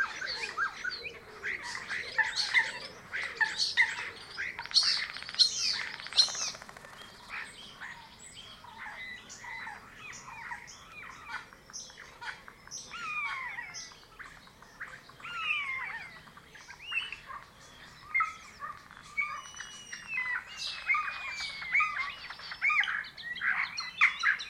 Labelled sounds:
Common Starling (Sturnus vulgaris)
- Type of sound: song